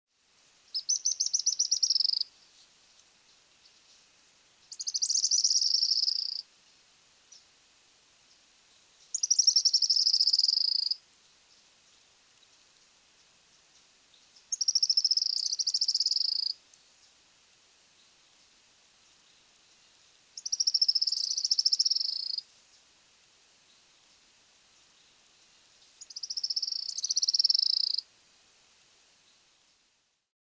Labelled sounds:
Araucaria Tit-Spinetail (Leptasthenura setaria)
- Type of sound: song
- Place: Ciudad de Sao Francisco de Paula, Rio Grande do Sul, Argentina
- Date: 2004-02-20